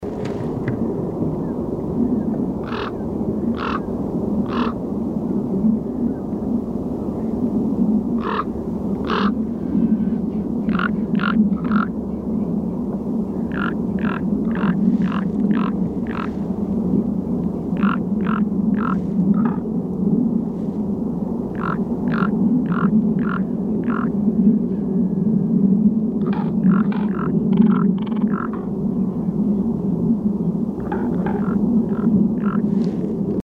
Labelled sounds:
Northern Raven (Corvus corax)
- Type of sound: call
- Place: Swale District (near Leysdown-on-Sea), Kent, England, United Kingdom
- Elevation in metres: 0
- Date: 2016-01-17 10:30